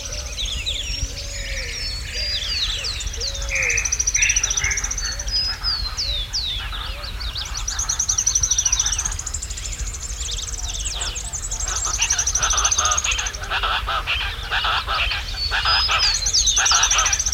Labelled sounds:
Stripe-crowned Spinetail (Cranioleuca pyrrhophia)
- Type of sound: song